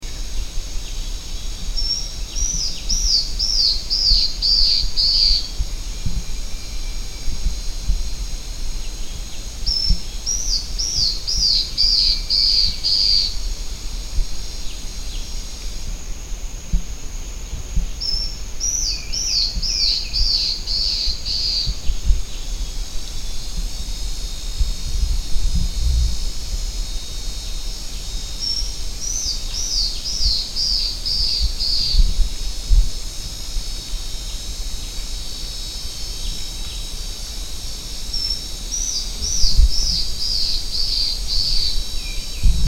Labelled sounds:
Scaled Antbird (Drymophila squamata)
- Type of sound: song
- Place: Santa Cruz Cabrália, Bahia, Brazil
- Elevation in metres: 130
- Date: 2011-10-29 06:30
- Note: FNJV 29740 - Casa da Floresta